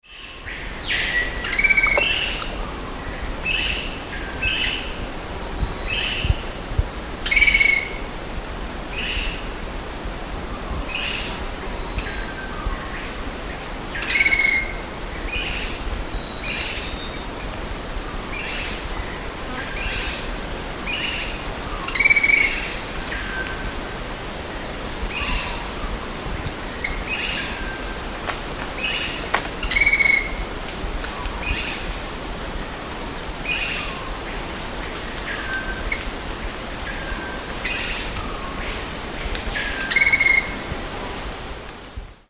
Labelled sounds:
Zimmer's Tody-Tyrant (Hemitriccus minimus)
- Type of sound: song
- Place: Allpahuayo-Mishana Reserve, Loreto, Peru
- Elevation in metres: 120
- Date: 2011-08-13 10:01
- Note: After playback, not seen well. About 8 m. up in tall varillal forest